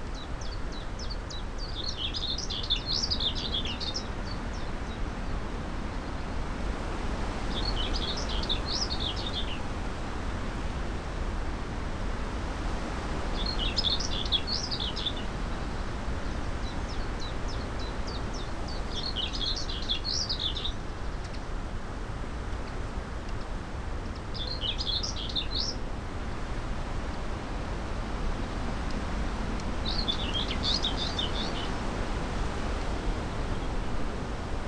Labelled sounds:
Common Chiffchaff (Phylloscopus collybita)